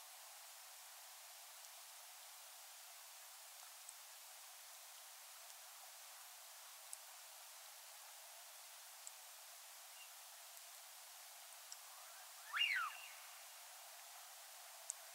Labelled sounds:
Eurasian Wigeon (Mareca penelope)
- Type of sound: call